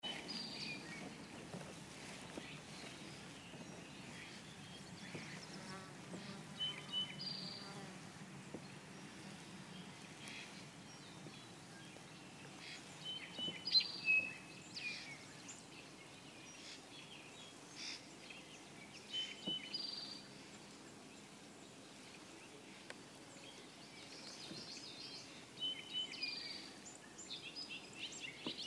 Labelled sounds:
Eastern Towhee (Pipilo erythrophthalmus)
- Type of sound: song
- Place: Hector (near Burdett), Schuyler County, New York, United States
- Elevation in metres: 550
- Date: 2020-05-22 13:00